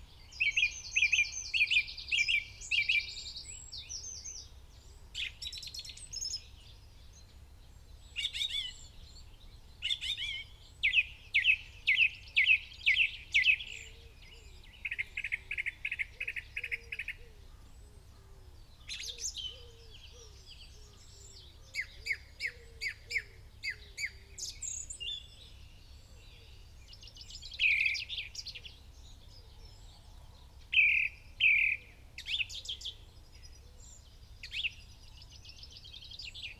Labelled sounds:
Song Thrush (Turdus philomelos)
- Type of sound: song